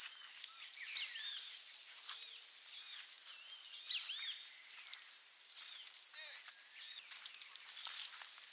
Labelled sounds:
Glittering-bellied Emerald (Chlorostilbon lucidus)
- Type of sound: call
- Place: Parque Mae Bonifacia, Cuiabá, Mato Grosso, Brazil
- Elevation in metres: 170
- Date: 2017-04-02 06:15